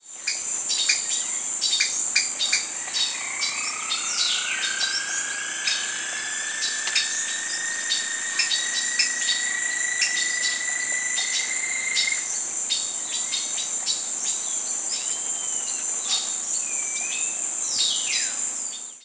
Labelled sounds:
Cinnamon-rumped Foliage-gleaner (Philydor pyrrhodes)
- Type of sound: song
- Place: Montsinéry-Tonnegrande, Rivière des Cascades, French Guiana
- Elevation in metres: 10
- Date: 2020-08-31 17:30